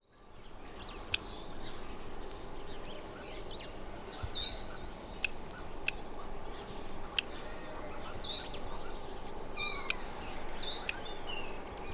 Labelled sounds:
Black Redstart (Phoenicurus ochruros)
- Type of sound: call
- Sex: male
- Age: adult
- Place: Valencia de Don Juan (near San Román de los Oteros), León, Castilla y León, Spain
- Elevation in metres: 800
- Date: 2024-01-07 8:50